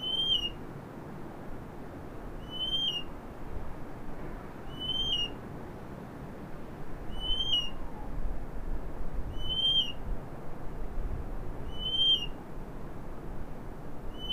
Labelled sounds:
Black-bellied Storm Petrel (Fregetta tropica)
- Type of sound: song